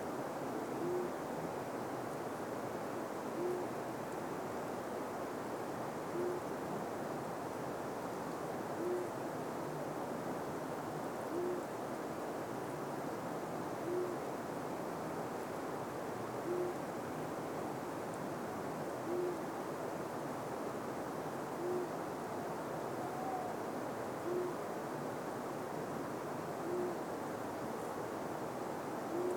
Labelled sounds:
Long-eared Owl (Asio otus)
- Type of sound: song